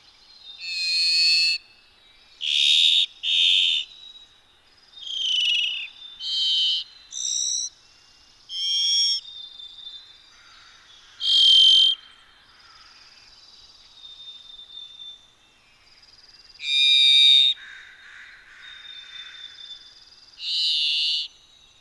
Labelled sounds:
Varied Thrush (Ixoreus naevius)
- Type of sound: song